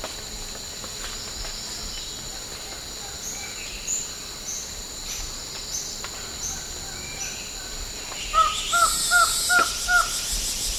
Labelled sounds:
White-shouldered Antshrike (Thamnophilus aethiops)